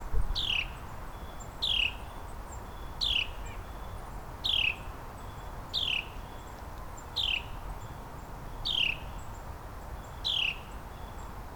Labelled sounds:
Carolina Wren (Thryothorus ludovicianus)
- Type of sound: call
- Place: Valley Forge National Historical Park, Montgomery County, Pennsylvania, United States
- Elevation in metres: 60
- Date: 2017-01-14 15:33